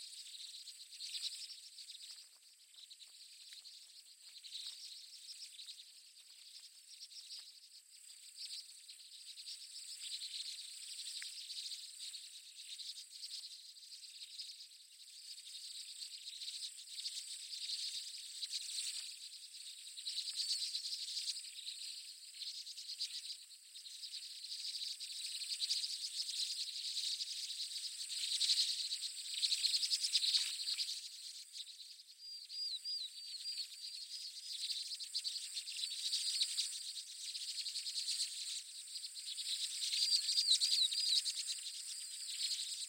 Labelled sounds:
Vinous-throated Parrotbill (Sinosuthora webbiana)
- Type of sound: call